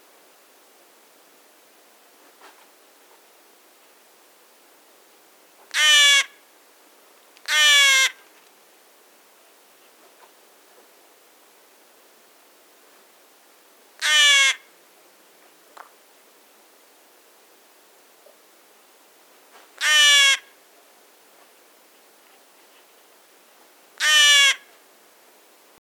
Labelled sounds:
Clark's Nutcracker (Nucifraga columbiana)
- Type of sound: call